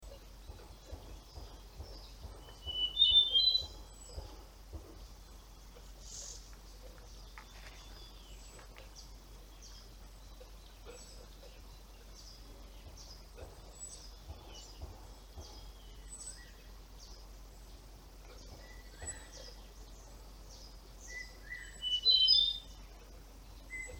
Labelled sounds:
White-tailed Robin (Myiomela leucura)
- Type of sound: call, song
- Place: Loleygaon, West Bengal, India
- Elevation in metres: 1700
- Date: 2018-04-16 04:48